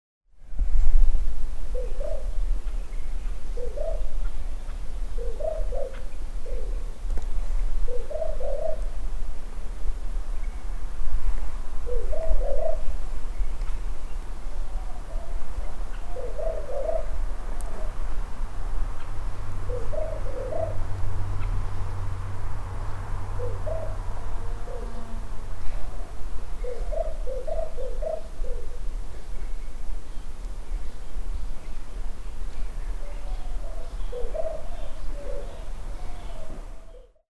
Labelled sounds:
Russet-crowned Motmot (Momotus mexicanus)
- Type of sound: song
- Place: Totolapan, Oaxaca, Mexico
- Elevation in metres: 1100
- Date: 2018-02-27 07:30
- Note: Duet with a third bird occasionally calling, in response to playback, from a pair perched about 5m up in semi-deciduous trees along arroyo in otherwise tropical arid woodland